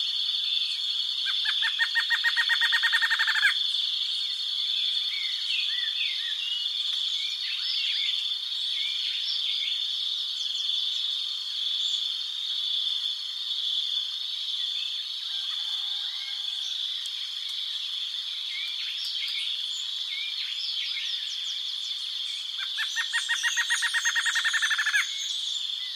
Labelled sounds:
Lined Antshrike (Thamnophilus tenuepunctatus)
- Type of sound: song
- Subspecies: berlepschi
- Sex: male
- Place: Zumba, Chinchipe, Zamora-Chinchipe, Ecuador
- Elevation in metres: 1200
- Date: 2015-01-10 08:00